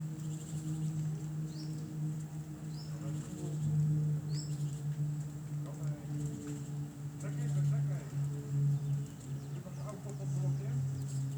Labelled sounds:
Common Chiffchaff (Phylloscopus collybita)
- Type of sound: call
- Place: Gmina Kęty (near Kęty), Powiat oświęcimski, Małopolskie, Poland
- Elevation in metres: 280
- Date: 2023-11-10 15:20
- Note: From my window, maybe abietinus?